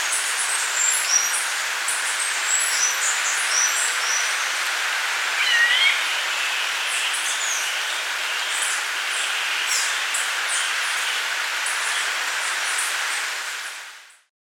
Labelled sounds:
Spectacled Thrush (Turdus nudigenis)
- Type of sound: call